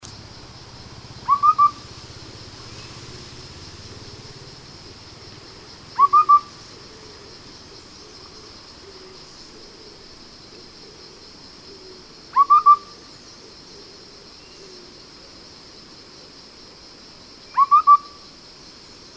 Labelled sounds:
White-browed Scimitar Babbler (Pomatorhinus schisticeps)
- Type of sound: song
- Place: India Mukteshwar, Nainital, Uttarakhand, India
- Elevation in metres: 2200
- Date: 2013-05-05 12:30